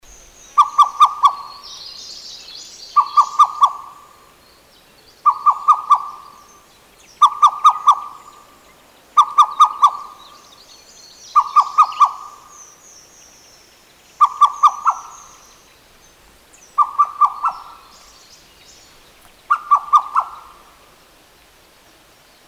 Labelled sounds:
Madagascar Cuckoo (Cuculus rochii)
- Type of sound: song
- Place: Parc Mosa, Ifaty, Toliara, Madagascar
- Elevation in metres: 20
- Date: 2013-12-27 18:00